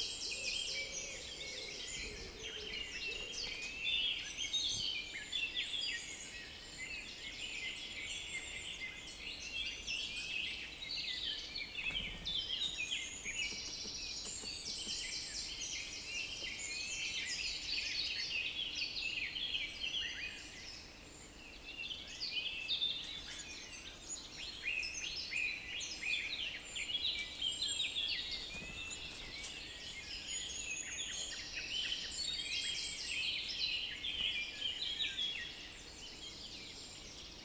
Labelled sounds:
Great Spotted Woodpecker (Dendrocopos major)